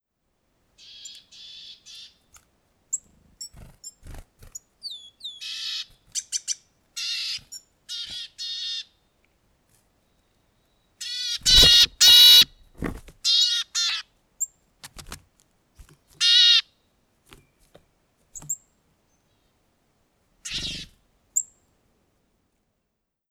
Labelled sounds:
Willow Tit (Poecile montanus)
- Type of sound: call
- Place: Stor-Bränntjärnmyran, Vindeln Municipality, Västerbottens län, Sweden
- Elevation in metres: 220
- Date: 2021-10-13 08:00